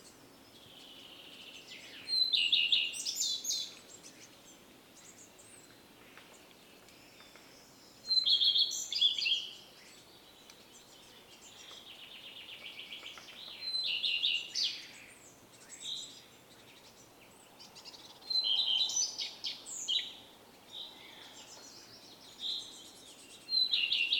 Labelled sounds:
Common Redstart (Phoenicurus phoenicurus)
- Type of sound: song